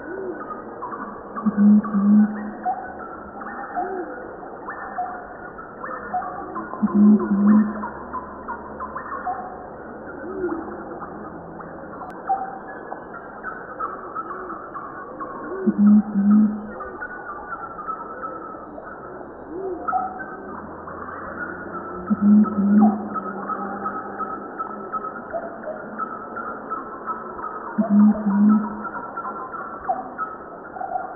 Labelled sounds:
Dark-backed Imperial Pigeon (Ducula lacernulata)
- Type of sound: song